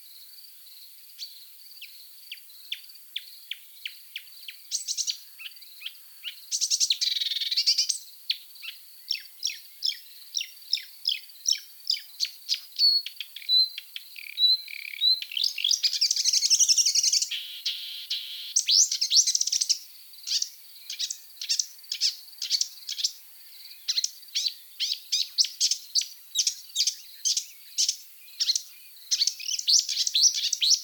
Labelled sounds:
Marsh Warbler (Acrocephalus palustris)
- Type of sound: song